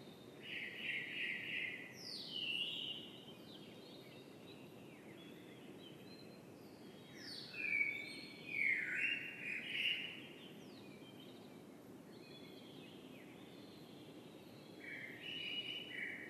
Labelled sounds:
Chinese Blackbird (Turdus mandarinus)